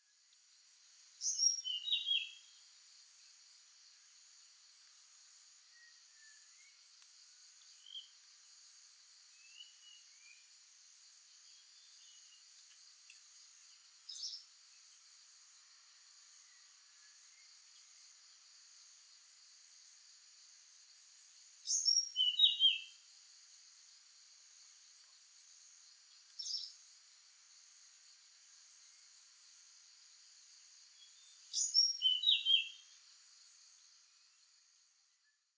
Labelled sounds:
Hainan Blue Flycatcher (Cyornis hainanus)
- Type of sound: song
- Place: Vang Nam Phueng, Vientiane Prefecture, Laos
- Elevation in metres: 220
- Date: 2021-10-17 06:30
- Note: Female-type plumage, seen only briefly. Different from XC680846 and XC680847